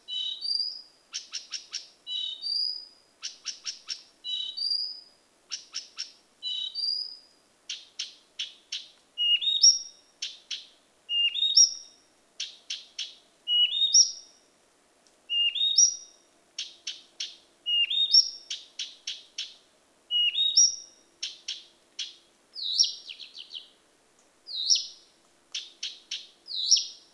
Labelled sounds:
Blyth's Reed Warbler (Acrocephalus dumetorum)